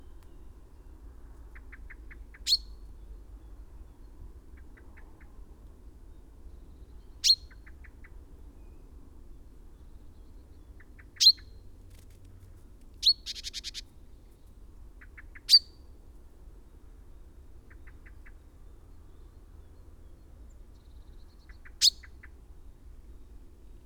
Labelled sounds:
Common Chaffinch (Fringilla coelebs)
- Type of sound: call
- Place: Ryedale (near West Lutton), North Yorkshire, England, United Kingdom
- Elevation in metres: 100
- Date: 2015-01-26 07:59